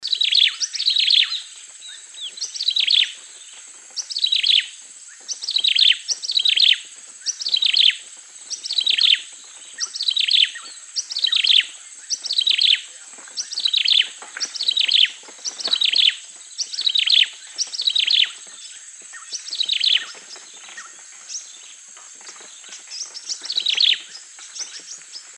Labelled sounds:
Yellow-bellied Prinia (Prinia flaviventris)
- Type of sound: song
- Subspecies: halistona
- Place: Bawolato, Nias Regency, North Sumatra, Indonesia
- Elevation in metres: 10
- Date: 2019-08-29 08:29